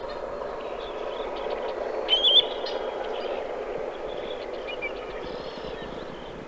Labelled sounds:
American Golden Plover (Pluvialis dominica)
- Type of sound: call
- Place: Moffett River Bottoms, OK, United States
- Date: 1998-04-10 10:00
- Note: ID certainty 100%. (Archiv. tape 72 side B track 20 seq. A)